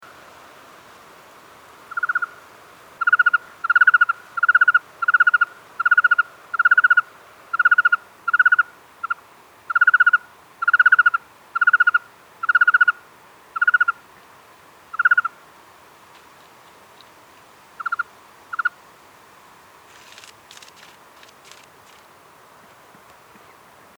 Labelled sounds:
Yellow-throated Honeyeater (Nesoptilotis flavicollis)
- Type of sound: song, subsong
- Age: adult
- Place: Mount roland walking track (near Gowrie Park), Kentish Council, Tasmania, Australia
- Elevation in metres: 300
- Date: 2020-06-03 09:00